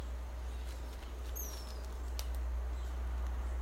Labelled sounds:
White-whiskered Puffbird (Malacoptila panamensis)
- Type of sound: call
- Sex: male
- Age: adult
- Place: Old Gamboa Road, Panama Province, Panama
- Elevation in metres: 80
- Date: 2021-04-09 08:30
- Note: Calling from eye-level at about 3 m away after female flew off